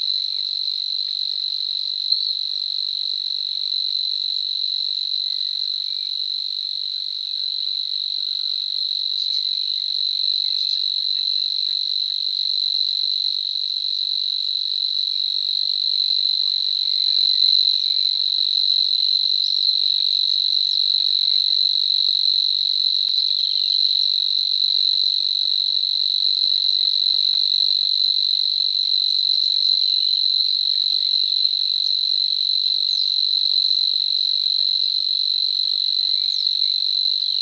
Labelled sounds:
Savi's Warbler (Locustella luscinioides)
- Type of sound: song